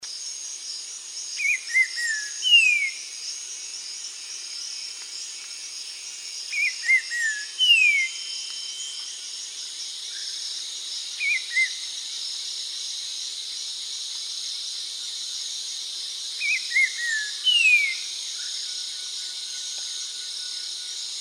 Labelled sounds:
Slate-colored Grosbeak (Saltator grossus)
- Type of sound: song
- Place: Cristalino Jungle Lodge, MT, Brazil
- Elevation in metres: 260
- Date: 2000-09-12 16:42
- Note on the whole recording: Tabocas trail - terra firme forest - natural song of bird 45m away